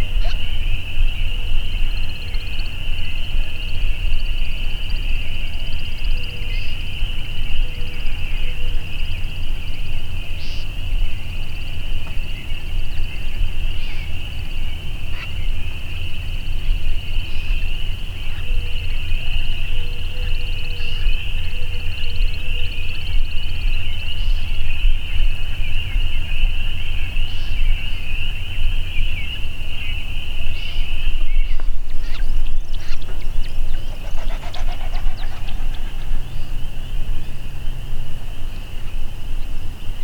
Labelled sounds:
American Woodcock (Scolopax minor)